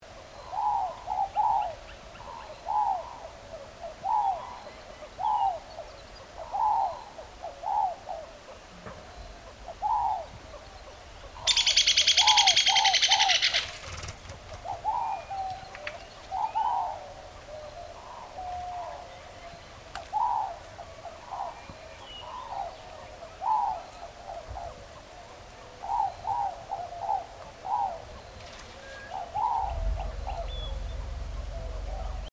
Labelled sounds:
Inca Dove (Columbina inca)
- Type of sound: call
- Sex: male
- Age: adult
- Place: Cibola Valley Conservation Area, La Paz County, Arizona, United States
- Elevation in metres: 80
- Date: 2020-05-25 06:30
- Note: About 5m away in cottonwood plantation with mixed shrub understory. Apparent aggression/courtship call